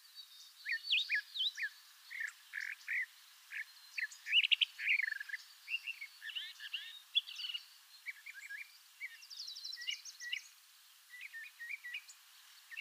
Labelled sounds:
Northern Mockingbird (Mimus polyglottos)
- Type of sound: song